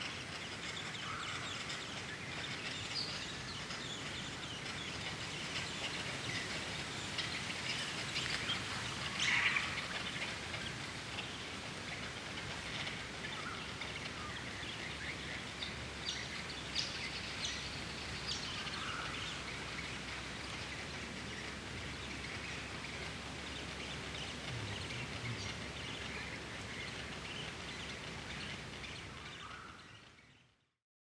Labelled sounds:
White-browed Babbler (Pomatostomus superciliosus)
- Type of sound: call